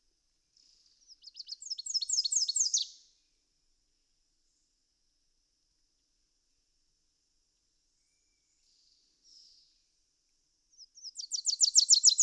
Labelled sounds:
Slate-throated Whitestart (Myioborus miniatus)
- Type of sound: song
- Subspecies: miniatus
- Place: Concordia Municipality, Sinaloa, Mexico
- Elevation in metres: 2000
- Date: 2020-07-10 09:30